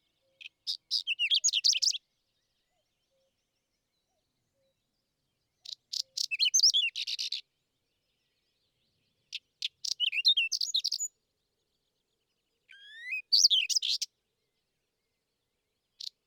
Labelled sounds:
Whinchat (Saxicola rubetra)